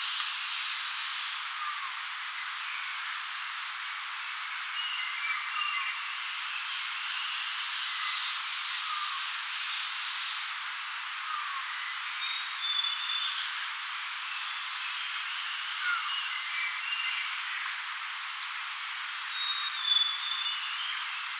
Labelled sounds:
Swynnerton's Robin (Swynnertonia swynnertoni)
- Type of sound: song